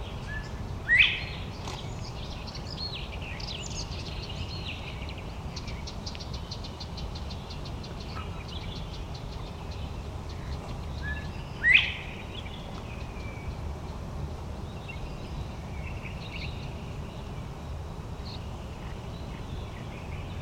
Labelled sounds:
Northern Bobwhite (Colinus virginianus)
- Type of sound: song